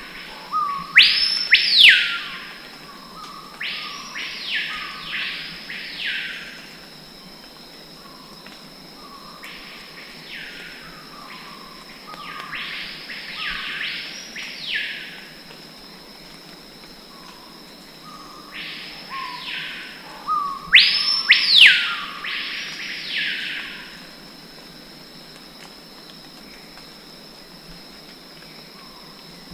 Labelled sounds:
Screaming Piha (Lipaugus vociferans)
- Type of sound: song